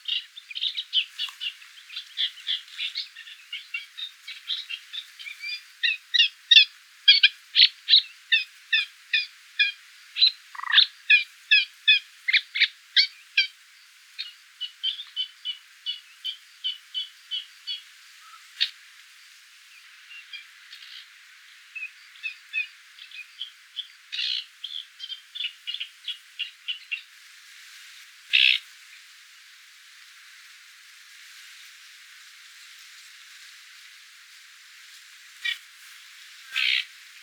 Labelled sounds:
Eurasian Reed Warbler (Acrocephalus scirpaceus)